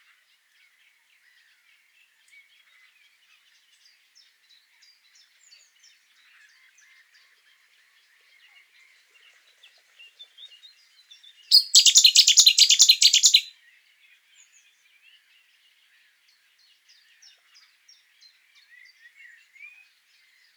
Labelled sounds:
Cetti's Warbler (Cettia cetti)
- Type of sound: song
- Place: Hensies, Hainaut, Wallonie, Belgium
- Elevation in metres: 20
- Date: 2019-05-29 11:00